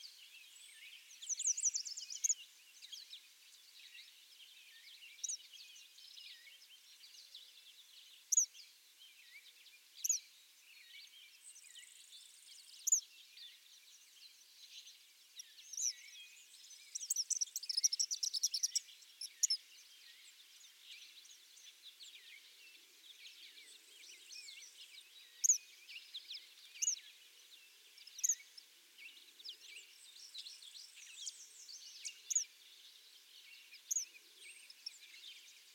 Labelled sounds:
Eastern Kingbird (Tyrannus tyrannus)